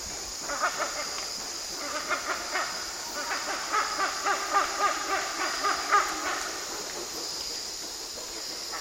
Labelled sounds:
Blyth's Hornbill (Rhyticeros plicatus)
- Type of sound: song
- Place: Weda, Central Halmahera, North Maluku, Indonesia
- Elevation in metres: 80
- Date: 2014-09-22 07:30